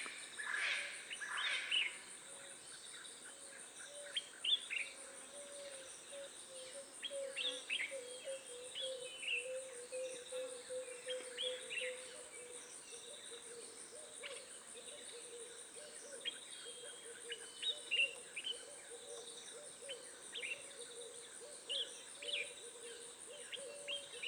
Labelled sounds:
Common Bulbul (Pycnonotus barbatus)
- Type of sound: call